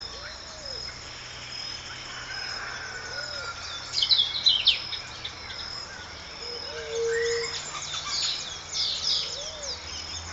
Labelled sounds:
Golden-fronted Greenlet (Pachysylvia aurantiifrons)
- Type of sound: song
- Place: Bolívar, Barinas, Venezuela
- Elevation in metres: 800
- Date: 2011-03-02 06:30